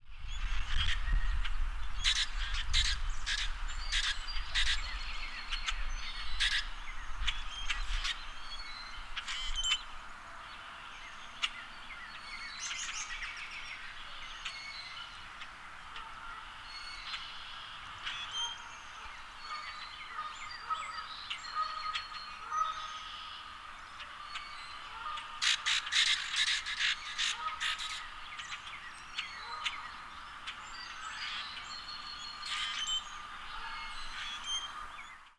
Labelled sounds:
Common Grackle (Quiscalus quiscula)
- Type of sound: call, song
- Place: Lower Moreland Township (near Bryn Athyn), Montgomery County, Pennsylvania, United States
- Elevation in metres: 40
- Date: 2023-03-18 07:21